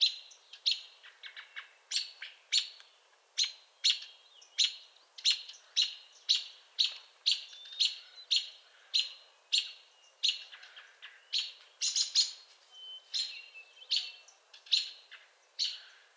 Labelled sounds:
American Robin (Turdus migratorius)
- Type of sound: call